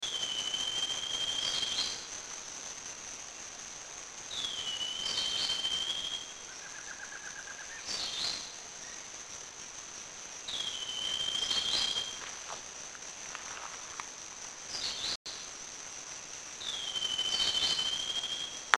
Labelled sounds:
Trilling Gnatwren (Ramphocaenus melanurus)
- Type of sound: song
- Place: Pipeline Road, Colon, Panama
- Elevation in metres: 50
- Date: 2012-05-03